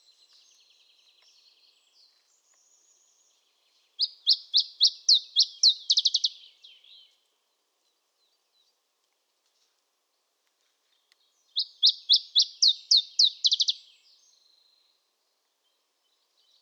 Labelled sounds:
Iberian Chiffchaff (Phylloscopus ibericus)
- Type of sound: song